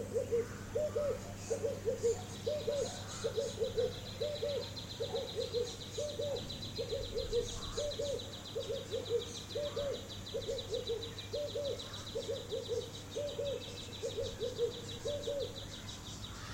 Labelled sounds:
Red-eyed Dove (Streptopelia semitorquata)
- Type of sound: song